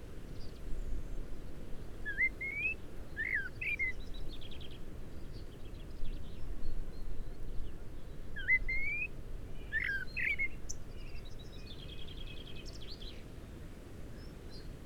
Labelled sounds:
Common Blackbird (Turdus merula)
- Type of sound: song